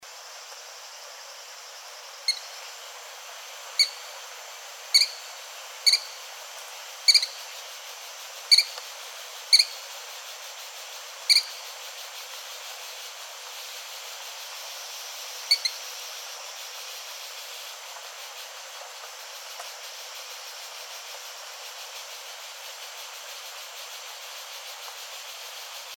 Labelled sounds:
Bat Falcon (Falco rufigularis)
- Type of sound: call
- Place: Sacha Lodge, Sucumbios, Ecuador
- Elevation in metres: 250
- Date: 2009-07-04 08:35
- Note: Natural calls from a presumed female bird (male perched in nearby tree) perched in the crown of the Ceiba with the wooden tower. Sadly, its presence kept most other birds out of the tree